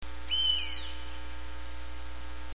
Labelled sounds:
Grey-lined Hawk (Buteo nitidus)
- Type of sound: call
- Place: Mata do Estado, São Vicente Férrer, Pernambuco, Brazil
- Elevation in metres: 547
- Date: 2009-09-28 16:30
- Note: Edge of forest